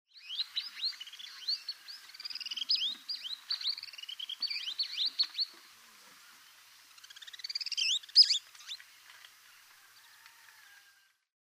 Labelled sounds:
Brown Jacamar (Brachygalba lugubris)
- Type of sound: call
- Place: Sabanitas, Inirida, Guainia, Colombia
- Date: 2021-11-23 10:00
- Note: Excited call